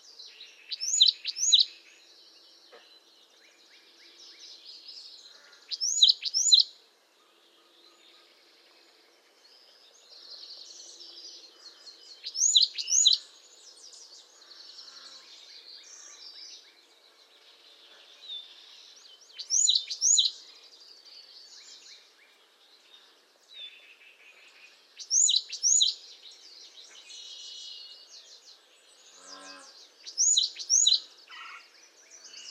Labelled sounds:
Bewick's Wren (Thryomanes bewickii)
- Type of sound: song